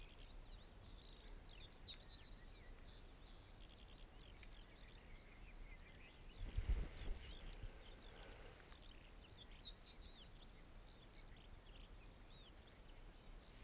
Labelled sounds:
Corn Bunting (Emberiza calandra)
- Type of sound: song
- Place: Gmina Góra (near Radosław), górowski, Dolnośląskie, Poland
- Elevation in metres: 80
- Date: 2020-05-13 16:30
- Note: Large meadows complex in small river valley with small red beds along the gravel road and with scattered willows. Recorder Zoom H1n. No edit. Windy